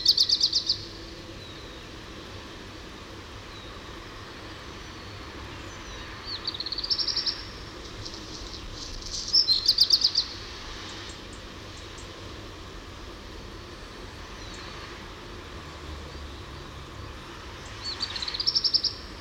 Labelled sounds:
Black Redstart (Phoenicurus ochruros)
- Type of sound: song